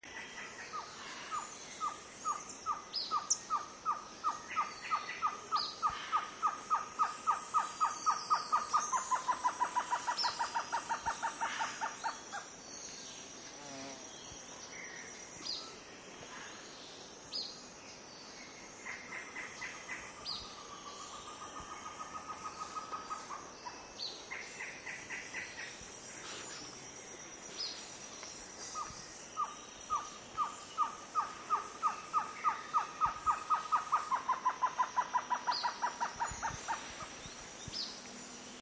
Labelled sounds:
Baird's Trogon (Trogon bairdii)
- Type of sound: call
- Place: Carara NP, Puntarenas Prov., Costa Rica
- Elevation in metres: 15
- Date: 2010-02-06 07:56